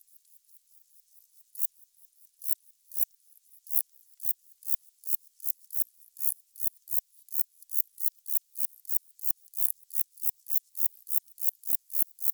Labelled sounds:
Metrioptera saussuriana
- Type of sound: calling song
- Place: Arrondissement de Bonneville (near Samoëns), Haute-Savoie, Auvergne-Rhône-Alpes, France
- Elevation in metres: 2000
- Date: 2022-07-31 12:00